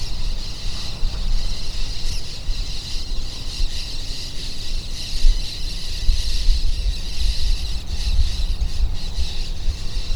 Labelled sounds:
Plain Parakeet (Brotogeris tirica)
- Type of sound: call
- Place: Wetland along the Iguaçu River - Curitiba - Paraná, Brazil
- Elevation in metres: 900
- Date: 2012-10-28 08:15